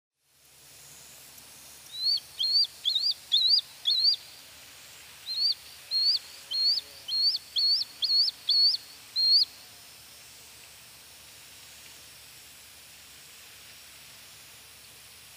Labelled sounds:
Swallow-tailed Kite (Elanoides forficatus)
- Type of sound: flight call
- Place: River Lakes Conservation Area near Viera, Brevard Co, Florida, United States
- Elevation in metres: 0
- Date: 2015-08-11 09:21
- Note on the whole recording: -from pair circling overhead -near edge of ranch grasslands and pine forest